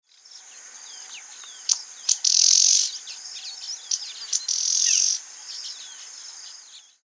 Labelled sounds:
Chirping Cisticola (Cisticola pipiens)
- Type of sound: song
- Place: Kamfinsa Area, Copperbelt Province, Zambia
- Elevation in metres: 1200
- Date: 2020-02-21